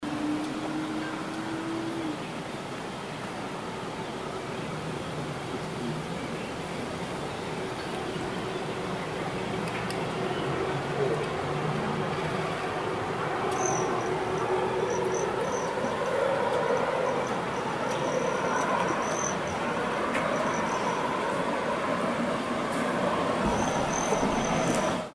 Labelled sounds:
Broad-tailed Hummingbird (Selasphorus platycercus)
- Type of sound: flight call, mechanical wing sound
- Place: Mission Viejo, Orange County, California, United States
- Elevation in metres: 200
- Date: 2016-08-20 17:45